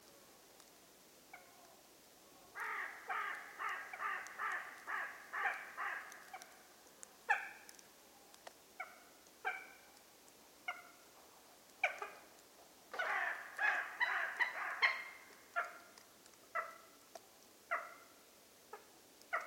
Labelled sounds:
Northern Goshawk (Accipiter gentilis)
- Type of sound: call
- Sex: female, male
- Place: Straumsbukta, Norway
- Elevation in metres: 20
- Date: 2019-04-08 04:30
- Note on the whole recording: Long term recording near breeding site, natural vocalisation from both in the pair. Zoom H5 and Teling Pro-X